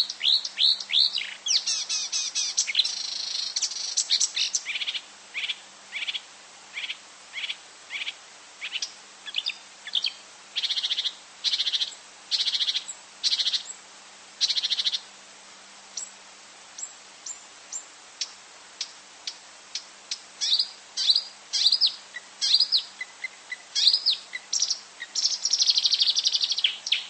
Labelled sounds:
Marsh Warbler (Acrocephalus palustris)
- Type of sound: song